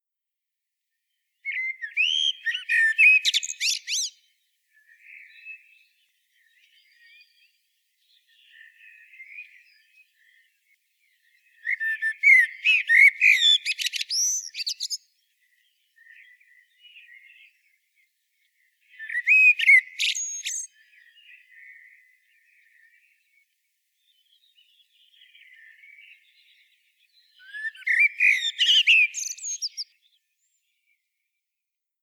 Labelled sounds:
Common Blackbird (Turdus merula)
- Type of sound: song
- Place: Neuve-Église, Bas-Rhin, Grand Est, France
- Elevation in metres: 300
- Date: 2017-04-15 20:30